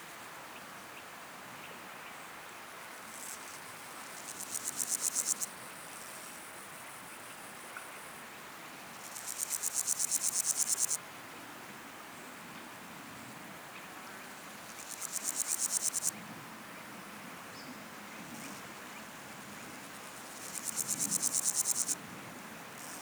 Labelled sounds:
Meadow Grasshopper (Pseudochorthippus parallelus)
- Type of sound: calling song